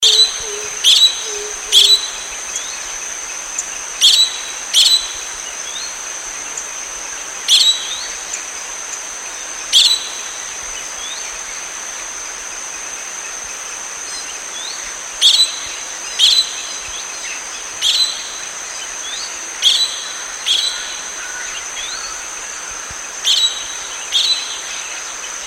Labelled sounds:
Sri Lanka Blue Magpie (Urocissa ornata)
- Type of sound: call
- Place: Sinharaja, Sri Lanka
- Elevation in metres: 650
- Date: 2015-11-11 06:00